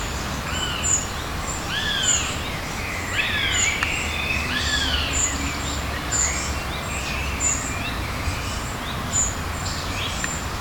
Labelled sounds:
Northern Goshawk (Accipiter gentilis)
- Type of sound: begging call
- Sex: female
- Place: Berlin, Germany
- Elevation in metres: 40
- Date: 2018-06-01 17:49
- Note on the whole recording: Same location and date as XC418039